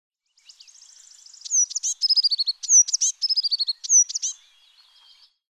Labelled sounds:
Azure Tit (Cyanistes cyanus)
- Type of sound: song
- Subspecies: cyanus
- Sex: male
- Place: Volyns'ka oblast, Ukraine
- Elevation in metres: 170
- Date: 2019-04-27 06:00